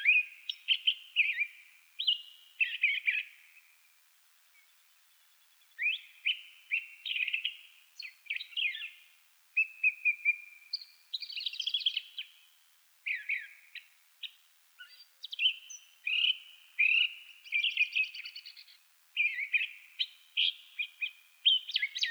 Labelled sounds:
Crissal Thrasher (Toxostoma crissale)
- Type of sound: song